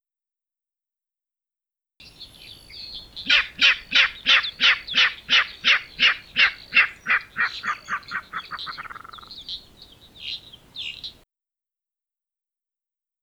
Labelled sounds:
King Rail (Rallus elegans)
- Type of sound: song
- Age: adult
- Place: Mallory Swamp, Lafayette County, Florida, United States
- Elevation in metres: 20
- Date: 2024-04-05 10:30
- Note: Bird was very nearby and eventually came into the open (allowing good photos). Silence inserted at beginning and end. Clip normalized in Auduacity